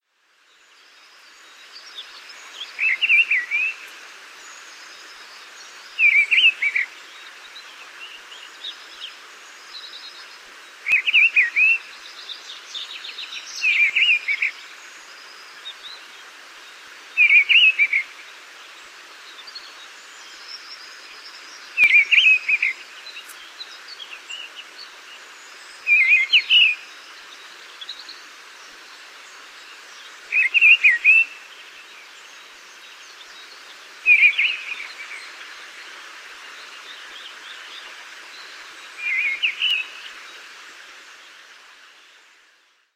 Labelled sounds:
Mistle Thrush (Turdus viscivorus)
- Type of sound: song
- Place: Corenc, France
- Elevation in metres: 750
- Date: 2011-04-10 08:15